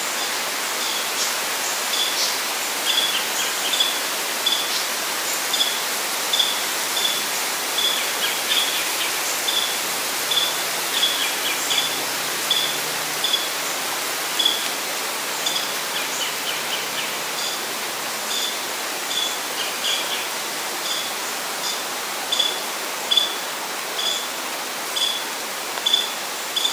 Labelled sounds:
Carolina Wren (Thryothorus ludovicianus)
- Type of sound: call
- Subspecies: ludovicianus
- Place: Brinton Brook Sanctuary, Croton, New York, United States
- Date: 2014-10-19 17:45